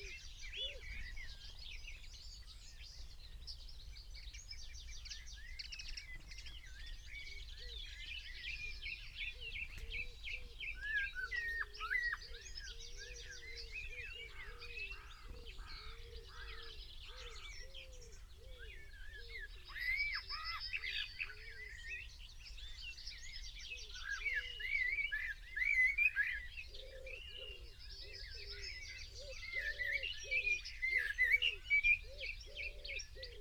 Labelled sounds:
European Goldfinch (Carduelis carduelis)
- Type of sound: song